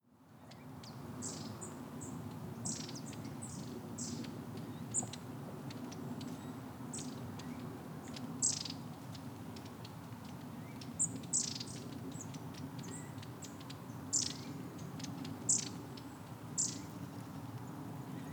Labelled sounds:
Long-tailed Tit (Aegithalos caudatus)
- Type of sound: call
- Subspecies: europaeus
- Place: Naturpark Stromberg-Heuchelberg, Baden-Württemberg, Germany
- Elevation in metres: 380
- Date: 2019-11-10 14:08